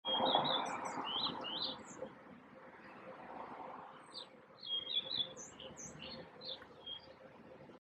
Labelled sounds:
Common Redstart (Phoenicurus phoenicurus)
- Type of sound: song
- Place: Cugnasco, Locarno, Ticino, Switzerland
- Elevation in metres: 240
- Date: 2017-05-29 08:30